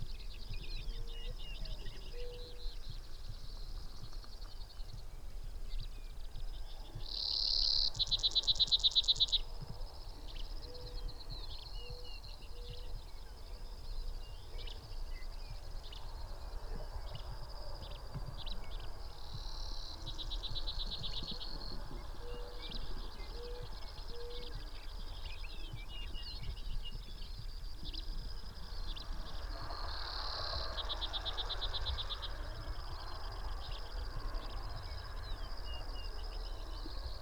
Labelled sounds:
Brewer's Sparrow (Spizella breweri)
- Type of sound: song